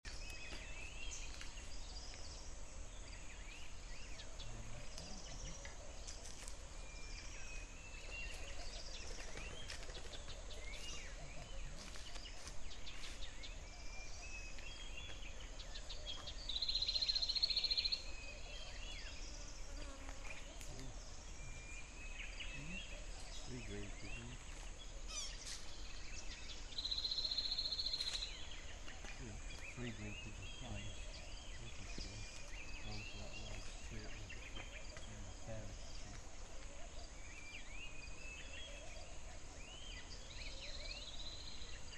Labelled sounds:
Diederik Cuckoo (Chrysococcyx caprius)
- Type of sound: song
- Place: Ayn Tobruq, Dhofar Governorate, Oman
- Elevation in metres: 110
- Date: 2015-09-23 07:30